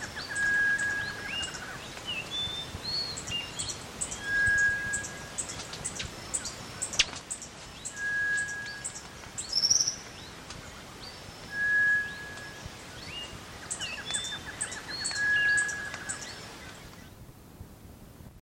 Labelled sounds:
Cinereous Tinamou (Crypturellus cinereus)
- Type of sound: song